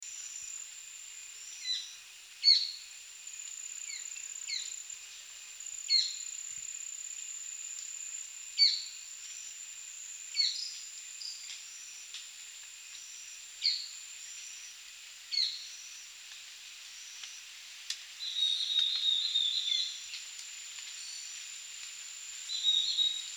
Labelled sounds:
White-flanked Antwren (Myrmotherula axillaris)
- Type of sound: call
- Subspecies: axillaris
- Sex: male
- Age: adult
- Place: PN Virua, Roraima, Brazil
- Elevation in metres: 60
- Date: 2022-01-08 08:43